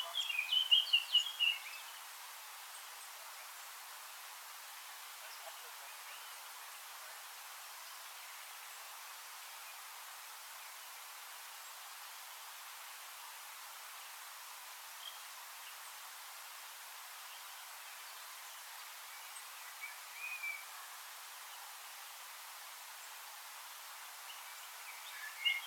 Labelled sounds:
Eurasian Blackcap (Sylvia atricapilla)
- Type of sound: song